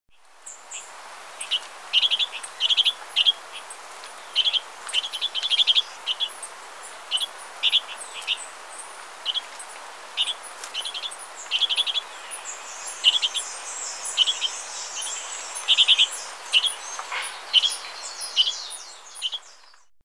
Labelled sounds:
Russet-crowned Warbler (Myiothlypis coronata)
- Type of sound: call
- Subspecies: elata
- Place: Pichincha: Tandayapa ridge 3 km SSW Tandayapa, Ecuador
- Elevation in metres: 2300